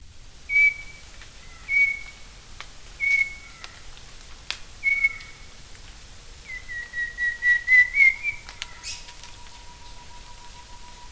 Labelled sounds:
Speckle-breasted Antpitta (Cryptopezus nattereri)
- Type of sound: call, song
- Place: Serra da Graciosa, Paraná, Brazil
- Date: 2004-08-08 07:00
- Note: ID certainty 100%. (Archiv. tape 333 side A track 3 seq. A)